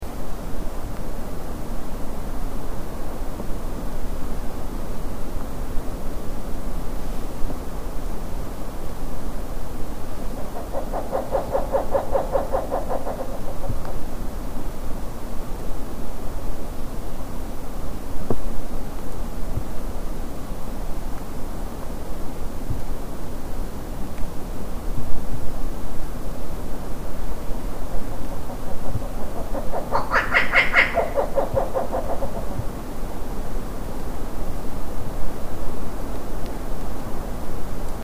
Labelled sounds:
Rufous-legged Owl (Strix rufipes)
- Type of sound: song
- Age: adult
- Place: El Chalten, Lago Argentino, Santa Cruz, Argentina
- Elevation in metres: 400
- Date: 2021-04-03 00:00